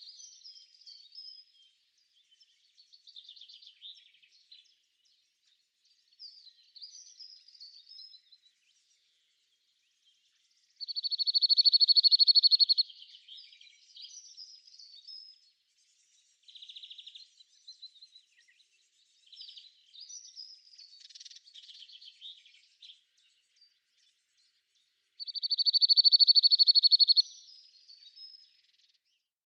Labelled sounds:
Cirl Bunting (Emberiza cirlus)
- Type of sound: song